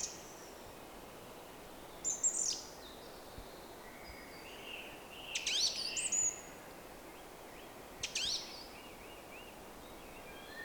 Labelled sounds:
Song Thrush (Turdus philomelos)
- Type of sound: song